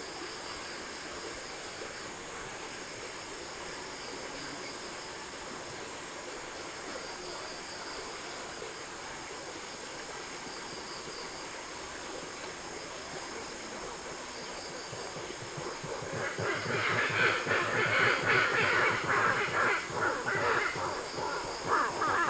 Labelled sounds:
Invisible Rail (Habroptila wallacii)
- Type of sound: song